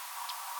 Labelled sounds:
Myrtle Warbler (Setophaga coronata)
- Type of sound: flight call
- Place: Sandy Hook, Monmouth Co., NJ, United States
- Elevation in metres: 0
- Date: 2022-01-28 08:00